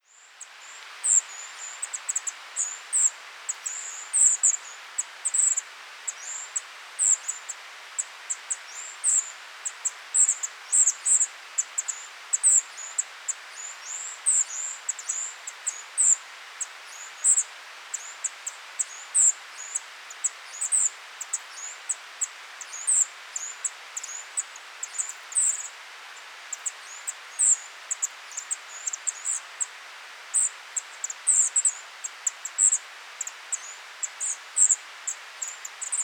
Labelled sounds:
Madeira Firecrest (Regulus madeirensis)
- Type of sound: call
- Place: Nogueira, Parque Natural do Ribeiro Frio, Madeira, Portugal
- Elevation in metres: 460
- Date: 2016-04-29 10:10
- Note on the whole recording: 2 very excited birds, fighting/displaying. High-pass filtered (2000Hz, 12dB)